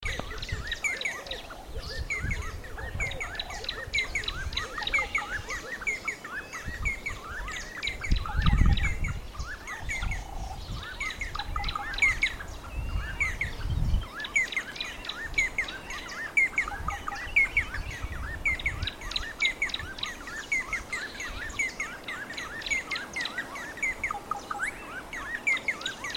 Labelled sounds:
D'Arnaud's Barbet (Trachyphonus darnaudii)
- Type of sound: song
- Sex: female, male
- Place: Ol Pajeta Conservancy, Laikipia, Kenya
- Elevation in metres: 1800
- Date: 2015-05-03 07:30